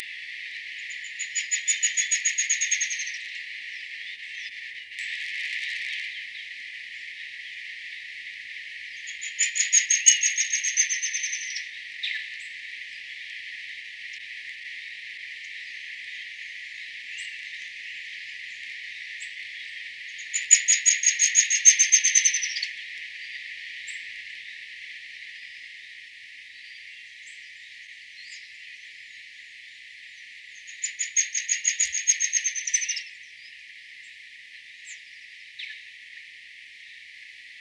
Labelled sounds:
Ash-browed Spinetail (Cranioleuca curtata)
- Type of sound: song
- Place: Peru San Pedro (i.e. Cock of the Rock Lodge), Manu Road (1500-1700), Peru
- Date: 2001-10-18